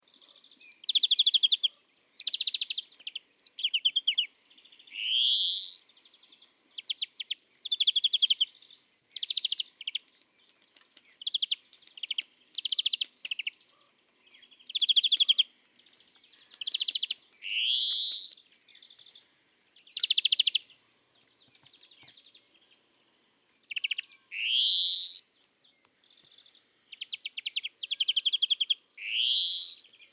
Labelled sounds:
European Greenfinch (Chloris chloris)
- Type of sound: song
- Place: Helgøya, Ringsaker, Hedmark, Norway
- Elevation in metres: 280
- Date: 2022-02-19 14:37